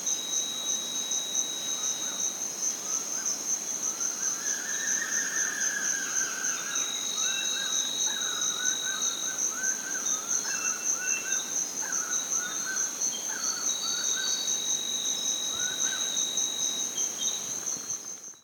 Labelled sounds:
Collared Puffbird (Bucco capensis)
- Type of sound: song